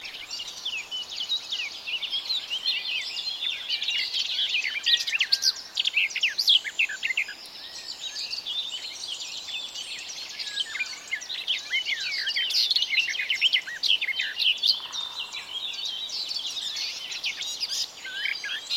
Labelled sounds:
Garden Warbler (Sylvia borin)
- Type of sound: song
- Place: Vouillé, Vienne, Nouvelle-Aquitaine, France
- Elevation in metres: 130
- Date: 2020-04-24 10:00
- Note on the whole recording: Mixed forest, regenerating plot